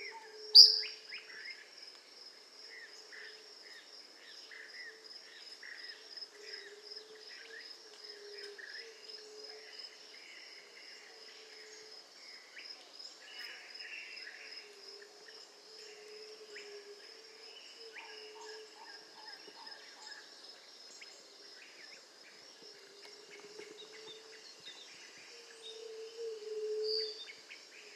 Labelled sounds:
Canyon Wren (Catherpes mexicanus)
- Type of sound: call, song
- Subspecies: meliphonus
- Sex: female, male
- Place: Arroyo La Aduana, Álamos, Sonora, Mexico
- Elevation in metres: 600
- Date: 2018-07-23 07:13
- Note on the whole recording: at least two birds, presumably male and female; sharp calls (best after 0:11) and then from both sexes, songs after 0:41; first of two recordings at this spot (the other is XC451451)